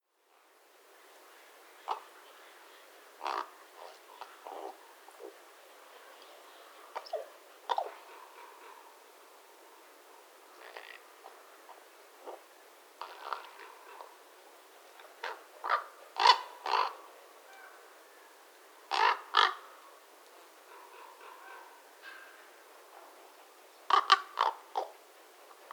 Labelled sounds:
Northern Raven (Corvus corax)
- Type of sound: call
- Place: Gmina Wyrzysk (near Ostrówek), Powiat pilski, wielkopolskie, Poland
- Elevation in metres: 50
- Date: 2019-08-22 13:12
- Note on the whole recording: Pine forest near the fox farm attracting about 350 birds, high pass filter 350 Hz 48 dB, ZOOM H1